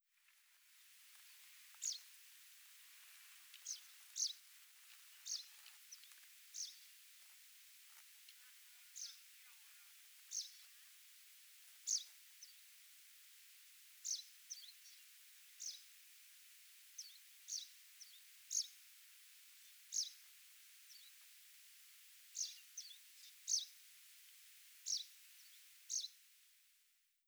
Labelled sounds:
Berthelot's Pipit (Anthus berthelotii)
- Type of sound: alarm call
- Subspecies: berthelotii
- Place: Maxorata (near Corralejo), Las Palmas, Canary Islands, Spain
- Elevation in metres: 120
- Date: 2023-02-11 14:00